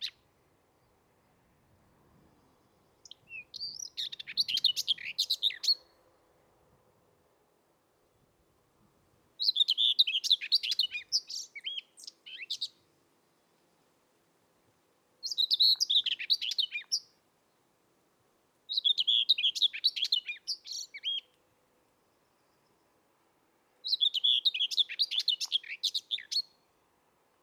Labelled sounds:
Common Whitethroat (Curruca communis)
- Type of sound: song